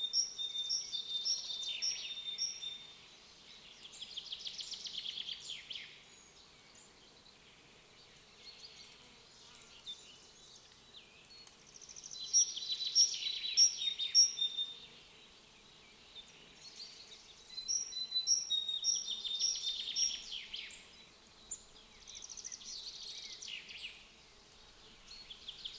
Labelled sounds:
Great Tit (Parus major)
- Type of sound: song